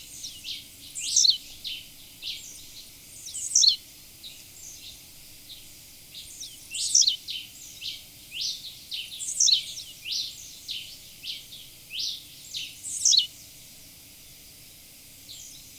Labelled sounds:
Blue-black Grassquit (Volatinia jacarina)
- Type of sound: song